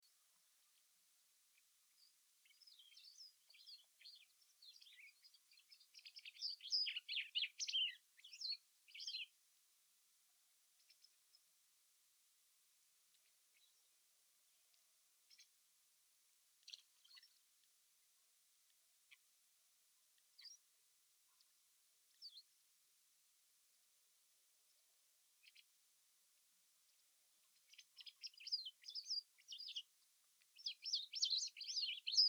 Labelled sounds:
White Wagtail (Motacilla alba)
- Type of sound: call, song
- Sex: male
- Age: adult
- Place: Shanghai, Shang Hai Shi, China
- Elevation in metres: 0
- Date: 2023-02-19 07:53